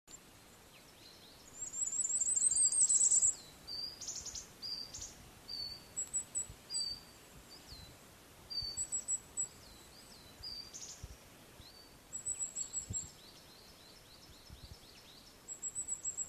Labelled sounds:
Common Firecrest (Regulus ignicapilla)
- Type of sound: call, song
- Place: Roccabruna, Italy
- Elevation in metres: 1300
- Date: 2012-03-25 11:30